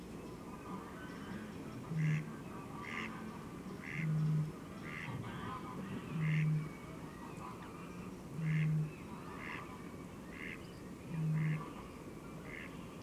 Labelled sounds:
Eurasian Bittern (Botaurus stellaris)
- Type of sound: flight call, song
- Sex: male
- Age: adult
- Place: Arrondissement Diksmuide (near Diksmuide), West Flanders, Flanders, Belgium
- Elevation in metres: 0
- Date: 2024-03-04 12:10
- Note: AUDACITY : ôté d'un rush plus long mais ici je n'ai utilisé aucun filtre. C'est l'enregistrement de base (dans son jus)de l'enregistrement XC879270